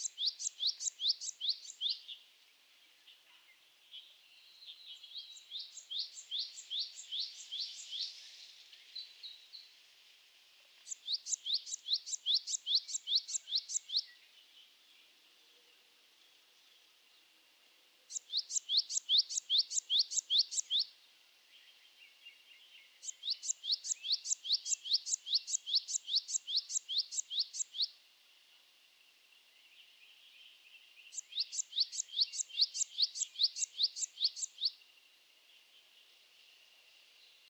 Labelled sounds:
Great Tit (Parus major)
- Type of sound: song